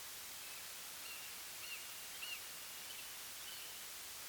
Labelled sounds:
Little Owl (Athene noctua)
- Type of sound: nocturnal flight call
- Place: Arrondissement de Lisieux (near Petiville), Calvados, Normandie, France
- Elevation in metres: 20
- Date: 2022-04-09 05:00
- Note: strix aluco ?